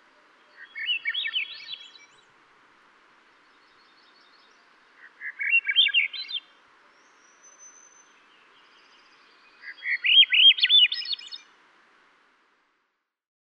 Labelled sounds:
Swainson's Thrush (Catharus ustulatus)
- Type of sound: song